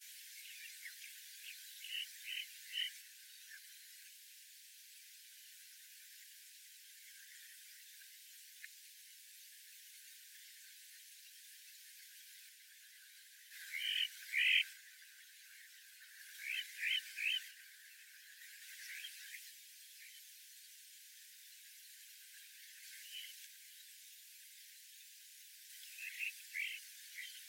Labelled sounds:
Kessler's Thrush (Turdus kessleri)
- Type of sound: call
- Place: Qinghai; vicinity of Nanqian Forest, China
- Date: 2005-06-11
- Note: Previously published on AVoCet as AV4342. Certainty: not specifically indicated; recordist normally sees birds recorded and indicates if any question. GPS: Threatened Birds of Asia. Habitat: juniper forest. noise reduction